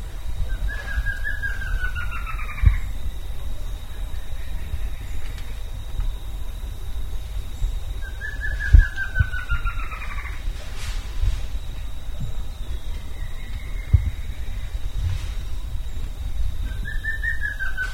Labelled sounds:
Plain Antvireo (Dysithamnus mentalis)
- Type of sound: song